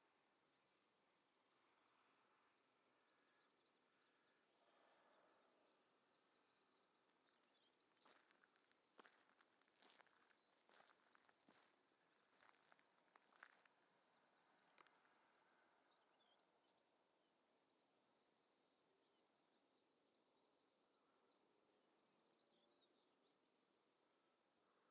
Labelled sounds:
Yellowhammer (Emberiza citrinella)
- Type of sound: song